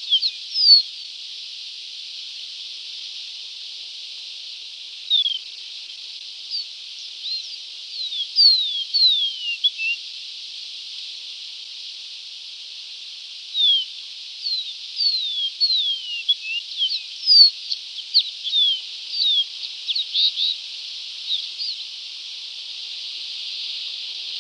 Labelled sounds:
Tawny-bellied Seedeater (Sporophila hypoxantha)
- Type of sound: song